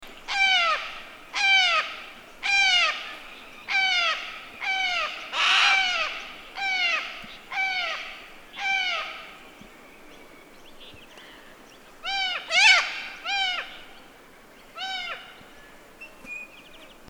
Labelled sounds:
Little Corella (Cacatua sanguinea)
- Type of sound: call
- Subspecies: gymnopis
- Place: Lake Hattah, Hattah-Kulkyne National Park, Victoria, Australia
- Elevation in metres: 50
- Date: 2015-10-20 15:07